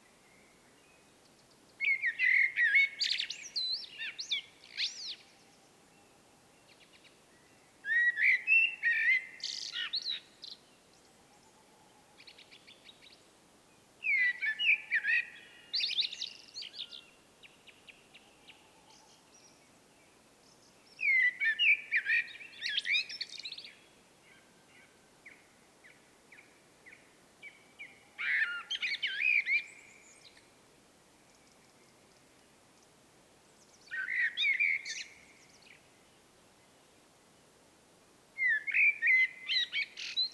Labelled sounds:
Common Blackbird (Turdus merula)
- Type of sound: song